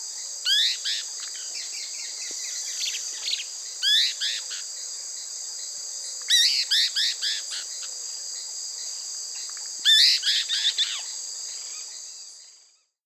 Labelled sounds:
Lesser Kiskadee (Philohydor lictor)
- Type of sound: call
- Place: Reserva Natural Palmarí, Rio Javarí, AM, Brazil
- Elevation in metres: 80